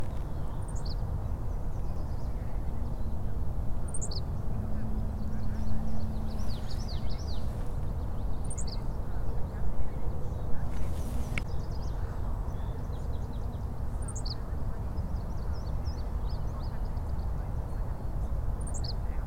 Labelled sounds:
Henslow's Sparrow (Centronyx henslowii)
- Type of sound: song
- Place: Richardson Nature Center, Hennepin, Minnesota, United States
- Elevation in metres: 260
- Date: 2020-06-18 08:30